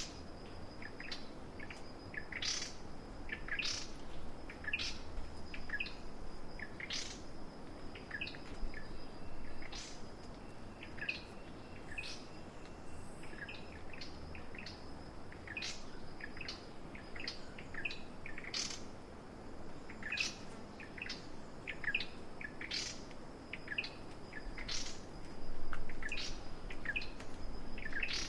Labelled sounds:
Grey-breasted Wood Wren (Henicorhina leucophrys)
- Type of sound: call